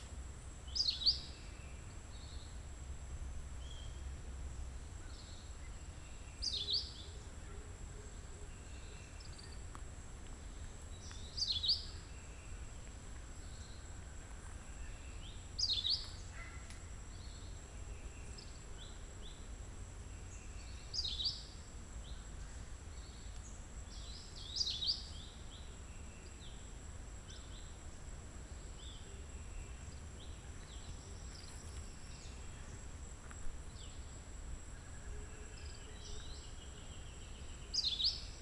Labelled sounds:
Lesser Greenlet (Pachysylvia decurtata)
- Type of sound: song
- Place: Pipeline Road, Soberania National Park, Panama
- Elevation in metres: 70
- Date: 2017-03-09 07:34
- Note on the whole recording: Singing directly overhead at the top of the canopy